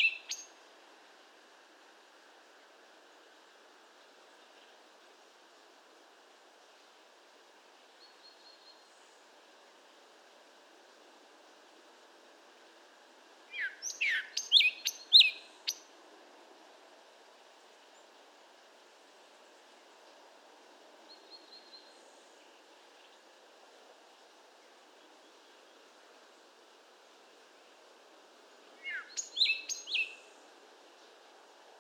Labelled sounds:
Blue Mockingbird (Melanotis caerulescens)
- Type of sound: song